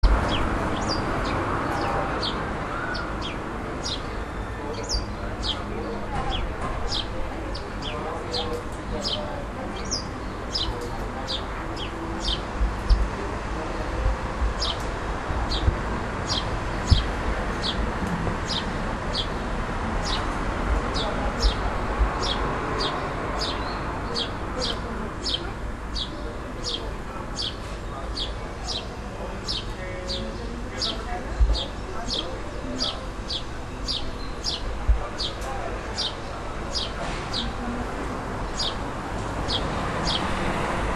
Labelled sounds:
House Sparrow (Passer domesticus)
- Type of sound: call, song
- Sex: male
- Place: sevilla, andalucía, Spain
- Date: 2014-02-20
- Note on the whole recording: Male singin in a decorative bush in the street. Part 3 of 3 of this bird. Street with trees. Much urban noise in background. Macho cantando en un arbusto decorativo en la calle. parte 3 de 3 de la grabación de este mismo macho. Calle con árboles hornamentales. Ruido urbano de fondo